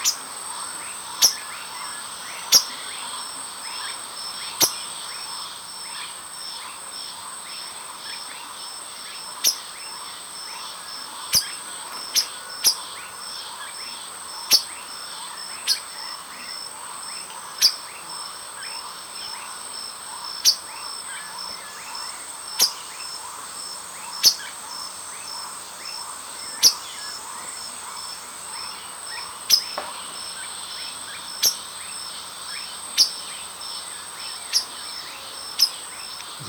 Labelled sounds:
Silver-beaked Tanager (Ramphocelus carbo)
- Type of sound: call
- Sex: male
- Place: Caño Orosi, Finca Candalayes, Vereda Candalayes, Trinidad, Casanare, Colombia
- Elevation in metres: 180
- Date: 2012-07-12 13:30
- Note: sabana.Reference:OHMJPLEA730